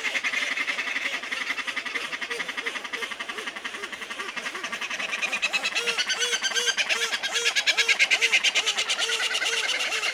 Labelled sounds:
Westland Petrel (Procellaria westlandica)